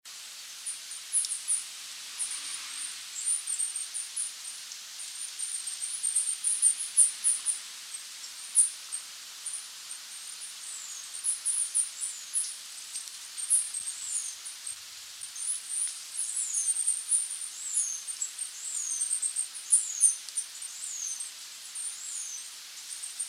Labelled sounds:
Common Bush Tanager (Chlorospingus flavopectus)
- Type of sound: begging call, call
- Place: Locotal, La Siberia, Santa Cruz, Bolivia
- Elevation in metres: 2500
- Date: 2021-02-21 11:53
- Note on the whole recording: DCB 825-2c